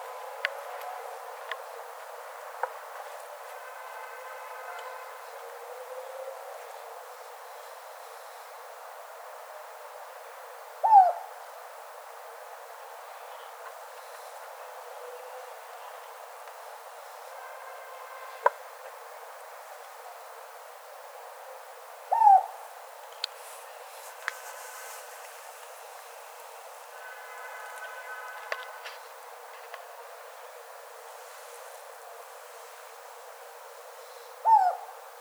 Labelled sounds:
Collared Scops Owl (Otus lettia)
- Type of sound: song